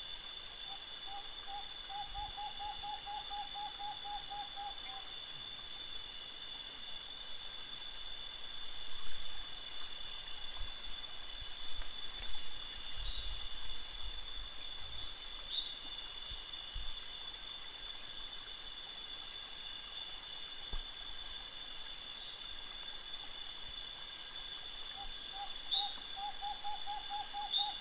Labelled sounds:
Rufescent Screech Owl (Megascops ingens)
- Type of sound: song